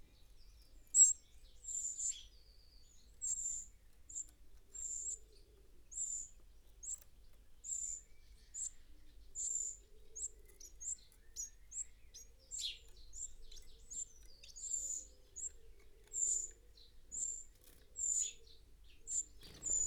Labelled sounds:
Eurasian Wren (Troglodytes troglodytes)
- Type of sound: call